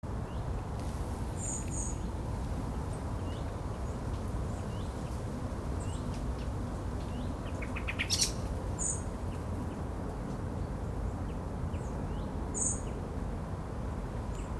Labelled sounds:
Common Blackbird (Turdus merula)
- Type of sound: call
- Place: Cheboksary, gorod Cheboksary, Республика Чувашская - Чувашия, Russian Federation
- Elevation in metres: 190
- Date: 2013-09-26 08:00